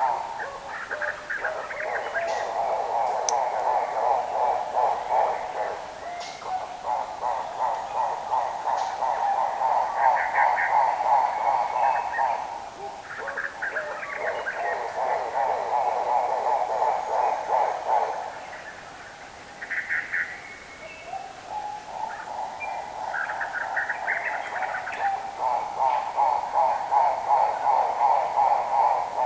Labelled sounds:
Livingstone's Turaco (Tauraco livingstonii)
- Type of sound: call